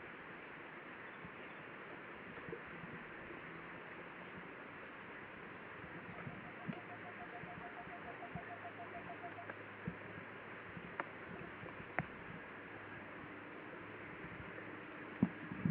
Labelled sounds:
Cloud-forest Screech Owl (Megascops marshalli)
- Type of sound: song
- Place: Oxapampa, Pasco, Peru
- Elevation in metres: 2600
- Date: 2015-06-08 22:00
- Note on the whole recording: Bird didn't start calling until 21:40. Responded well, initially perching 3 meters about ground. Eventually moved higher into the trees, but continued to be vocal for the next two hours. Two different song types recorded over two hour period